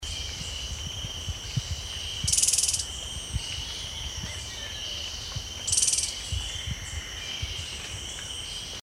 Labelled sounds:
Foothill Stipplethroat (Epinecrophylla spodionota)
- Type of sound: call
- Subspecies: spodionota
- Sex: male
- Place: Zamora-Chinchipe: 1-2 km W Shaimi, Nangaritza Valley, Ecuador
- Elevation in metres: 1000
- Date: 2007-03-31 08:40